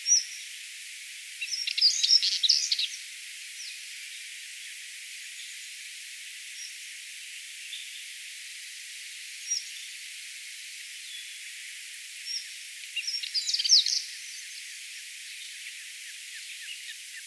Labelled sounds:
Madagascar Stonechat (Saxicola sibilla)